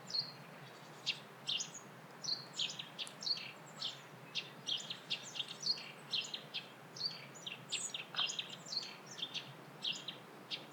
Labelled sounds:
Eurasian Tree Sparrow (Passer montanus)
- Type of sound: call